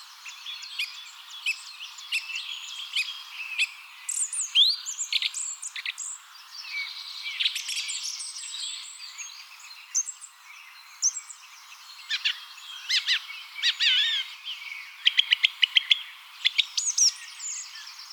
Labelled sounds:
Song Thrush (Turdus philomelos)
- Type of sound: song